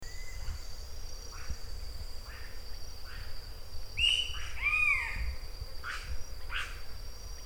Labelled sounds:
Squirrel Cuckoo (Piaya cayana)
- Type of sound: call
- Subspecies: macroura
- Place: Forestal Belga (Cruce Caballero), San Pedro, Misiones, Argentina
- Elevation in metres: 420
- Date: 2019-10-17 10:00
- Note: BLL530-04 "AVES ARGENTINAS/AOP Inventario Fauna"